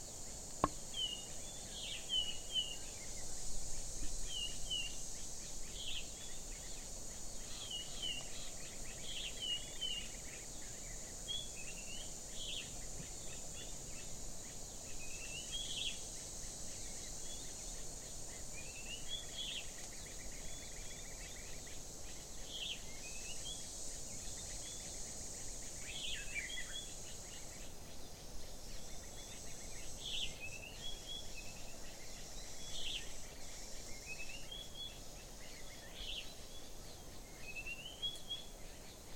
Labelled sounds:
White-browed Scrub Robin (Cercotrichas leucophrys)
- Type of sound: song